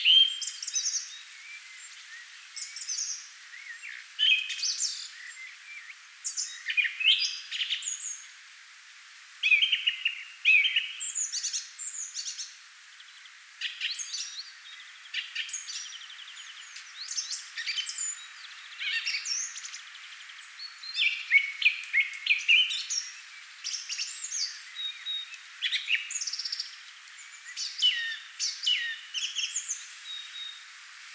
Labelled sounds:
Song Thrush (Turdus philomelos)
- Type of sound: song
- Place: Falsterbo bird observatory and ringing station, Sweden
- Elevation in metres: 10
- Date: 2019-03-31 17:38